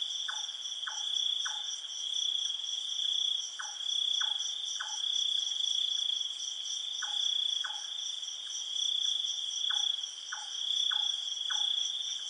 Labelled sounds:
Large-tailed Nightjar (Caprimulgus macrurus)
- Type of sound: song